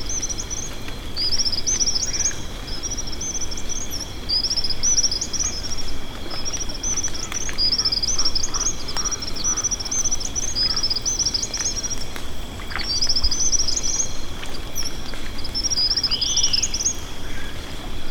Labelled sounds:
Tropical Kingbird (Tyrannus melancholicus)
- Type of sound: dawn song